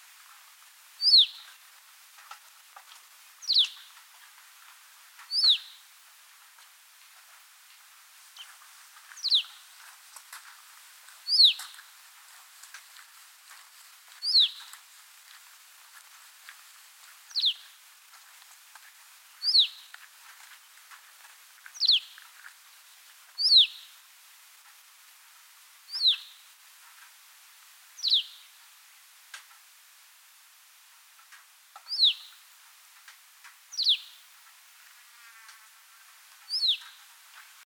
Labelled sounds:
Long-billed Pipit (Anthus similis)
- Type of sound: song